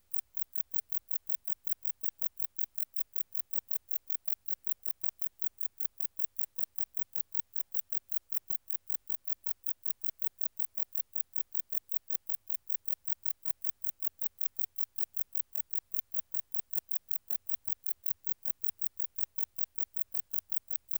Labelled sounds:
Bog Bush-cricket (Metrioptera brachyptera)
- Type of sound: calling song